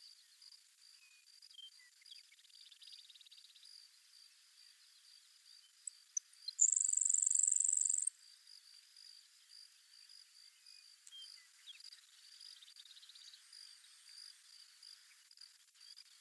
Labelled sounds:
Grasshopper Sparrow (Ammodramus savannarum)
- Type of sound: song